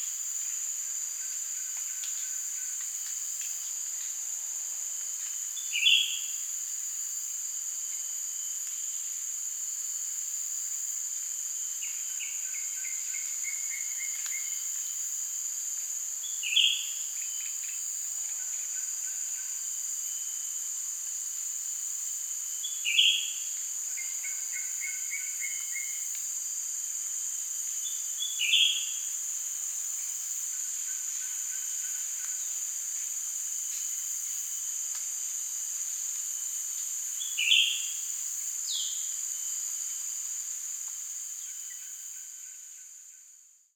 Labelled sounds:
Blue-winged Leafbird (Chloropsis moluccensis)
- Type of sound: song